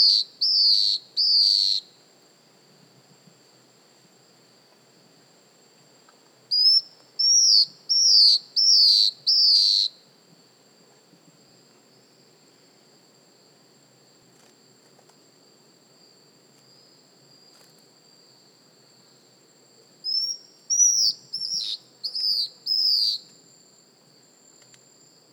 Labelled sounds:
Scaled Antbird (Drymophila squamata)
- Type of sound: song